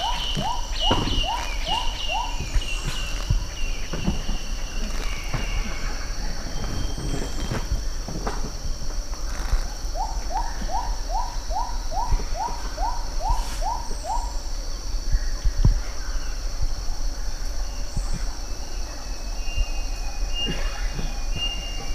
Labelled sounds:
Amboyna Cuckoo-Dove (Macropygia amboinensis)
- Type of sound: song